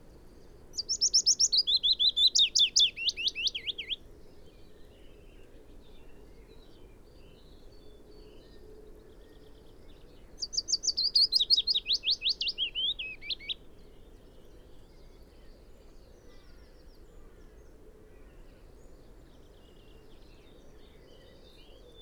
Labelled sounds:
Willow Warbler (Phylloscopus trochilus)
- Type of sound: song